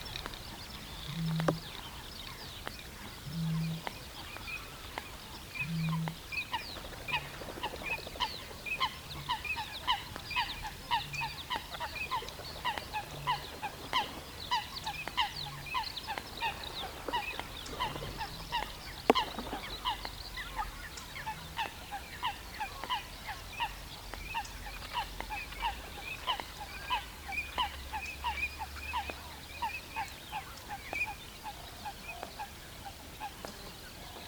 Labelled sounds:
Eurasian Teal (Anas crecca)